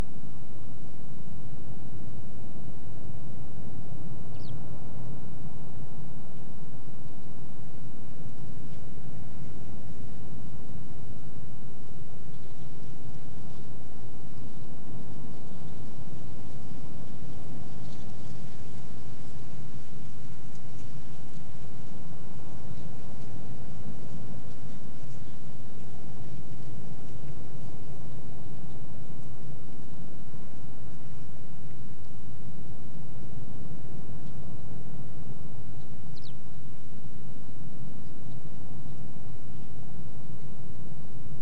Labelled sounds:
Eurasian Skylark (Alauda arvensis)
- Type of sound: nocturnal flight call
- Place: Carne, Wexford, County Wexford, Ireland
- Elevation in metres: 0
- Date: 2022-10-07 00:00